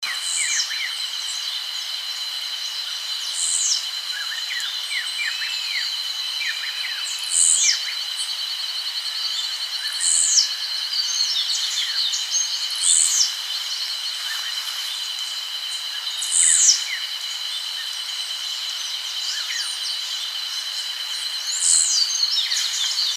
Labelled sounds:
Blue-black Grassquit (Volatinia jacarina)
- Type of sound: song
- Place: Finca Agroturistica Dulima, LLanitos, Ibague, Tolima, Colombia
- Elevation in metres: 1700
- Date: 2021-09-25 06:09